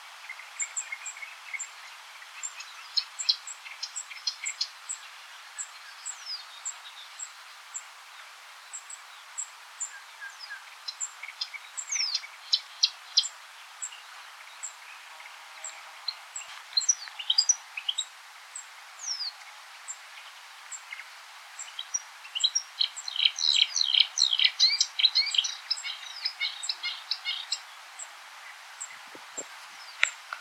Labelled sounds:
Marsh Warbler (Acrocephalus palustris)
- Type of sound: song